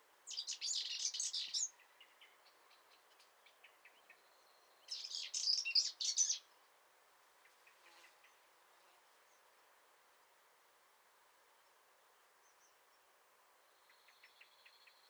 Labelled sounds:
Moltoni's Warbler (Curruca subalpina)
- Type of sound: song